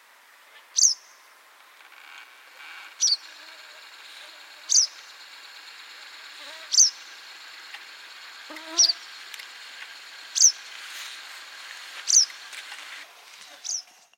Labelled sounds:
Western Yellow Wagtail (Motacilla flava)
- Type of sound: call